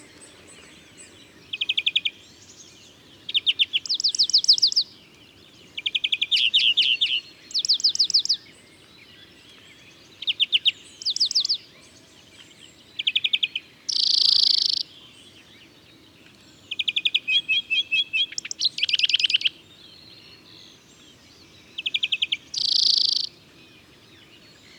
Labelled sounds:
European Greenfinch (Chloris chloris)
- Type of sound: call, song
- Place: Penderi, Valles pagasts, Latvia
- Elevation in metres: 40
- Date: 2005-07-02 08:15